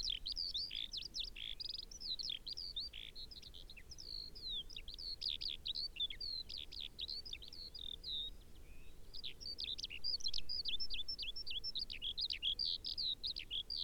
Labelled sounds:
Eurasian Skylark (Alauda arvensis)
- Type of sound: song